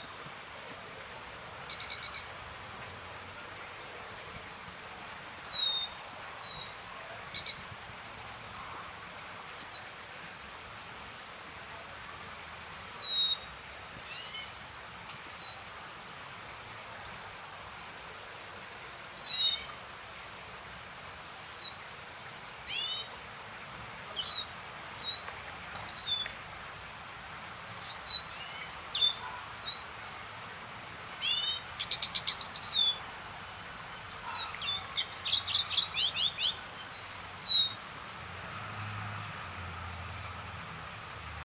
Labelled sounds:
Lesser Goldfinch (Spinus psaltria)
- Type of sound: song